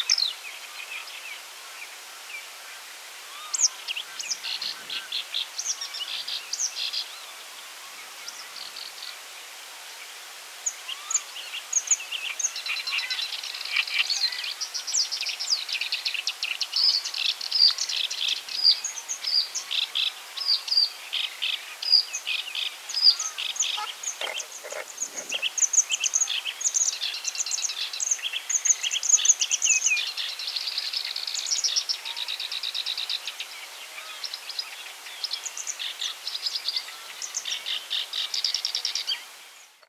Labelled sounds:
Black-browed Reed Warbler (Acrocephalus bistrigiceps)
- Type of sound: song